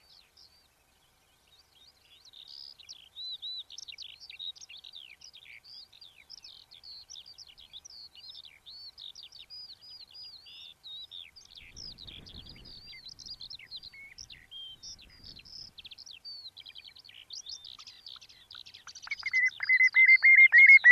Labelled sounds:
Common Redshank (Tringa totanus)